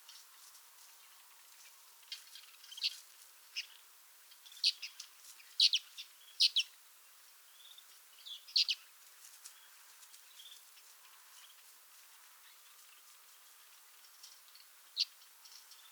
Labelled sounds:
Snow Bunting (Plectrophenax nivalis)